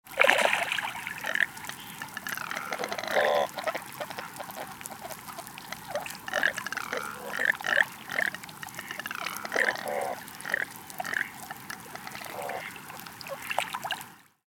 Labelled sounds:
Smew (Mergellus albellus)
- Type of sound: call, song
- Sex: female, male
- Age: adult
- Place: Gmina Serock (near Serock), Powiat legionowski, Mazowieckie, Poland
- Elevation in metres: 110
- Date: 2021-01-30 11:00
- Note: Flock of males and females, relative distances 10m Snow falling